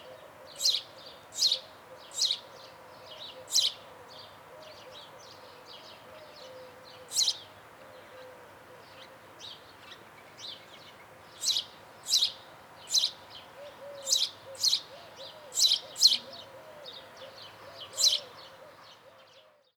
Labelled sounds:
Spanish Sparrow (Passer hispaniolensis)
- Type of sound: song